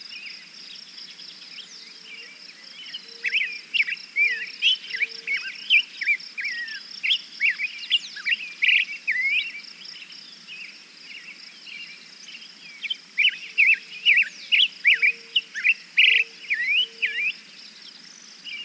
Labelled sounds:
Black-headed Grosbeak (Pheucticus melanocephalus)
- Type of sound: song